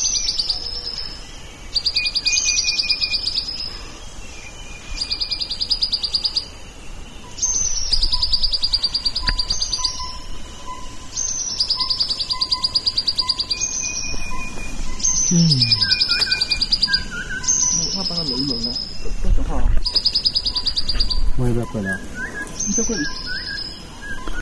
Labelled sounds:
Fork-tailed Sunbird (Aethopyga christinae)
- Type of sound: song